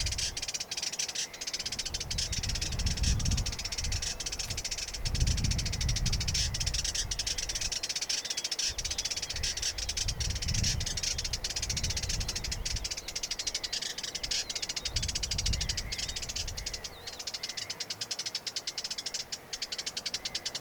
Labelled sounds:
Sardinian Warbler (Curruca melanocephala)
- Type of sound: call